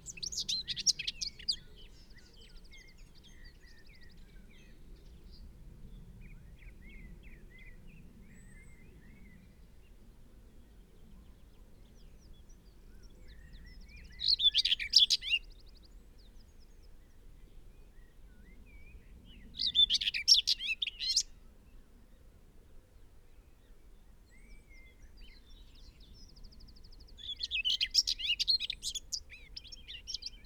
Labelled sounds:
Common Whitethroat (Curruca communis)
- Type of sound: song